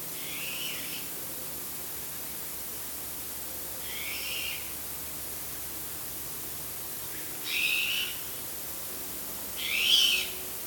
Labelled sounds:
Iberian Magpie (Cyanopica cooki)
- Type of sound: call
- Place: Quinta dos Pinheiros, Lagos, Faro, Portugal
- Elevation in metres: 30
- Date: 2014-08-18 07:14